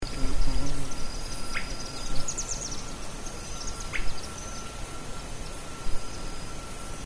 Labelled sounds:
Sick's Swift (Chaetura meridionalis)
- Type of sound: song
- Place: Tres Cruces, PN Calilegua, Jujuy, Argentina
- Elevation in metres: 800
- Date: 2013-01-26 16:00